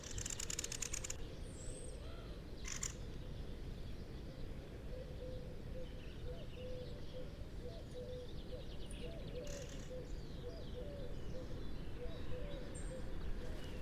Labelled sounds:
Mistle Thrush (Turdus viscivorus)
- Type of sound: call
- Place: Ryedale District (near Helperthorpe), North Yorkshire, England, United Kingdom
- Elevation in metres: 80
- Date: 2017-03-30 07:02
- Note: Mistle thrush call ... not filtered ... parabolic ... background noise ... a bit blustery